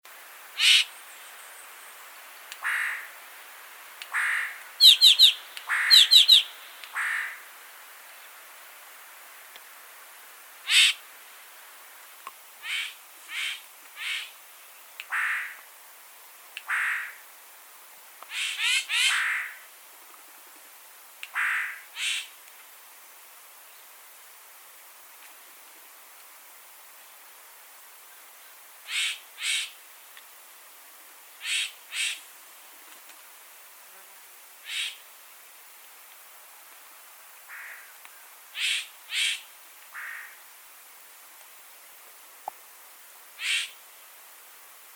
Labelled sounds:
White-collared Jay (Cyanolyca viridicyanus)
- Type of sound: call
- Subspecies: viridicyanus
- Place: Sacramento Alto, La Paz, BO, Bolivia
- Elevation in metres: 2500
- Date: 2001-09-19 10:00